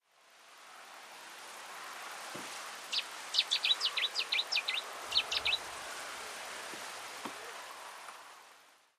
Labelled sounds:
Cetti's Warbler (Cettia cetti)
- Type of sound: song
- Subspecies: cetti
- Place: Cley Marshes, United Kingdom
- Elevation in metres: 0
- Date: 2019-09-22 09:30